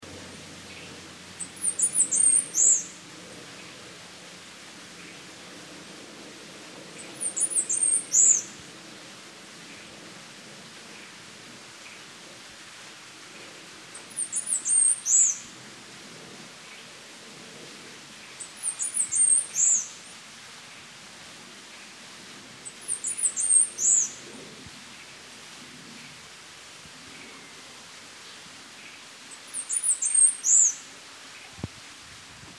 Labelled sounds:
Black-headed Brushfinch (Arremon atricapillus)
- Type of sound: song
- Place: Libano, Colombia
- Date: 2010-04-13